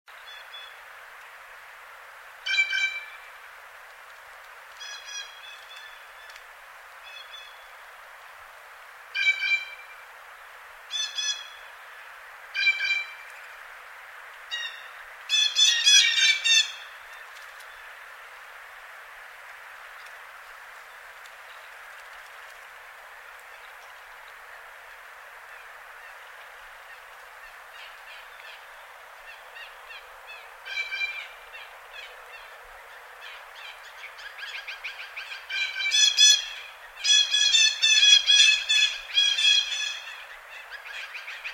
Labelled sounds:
Blue Jay (Cyanocitta cristata)
- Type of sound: call
- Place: Lower Moreland (near Huntingdon Valley), Montgomery, Pennsylvania, United States
- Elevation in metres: 40
- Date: 2010-02-21 08:30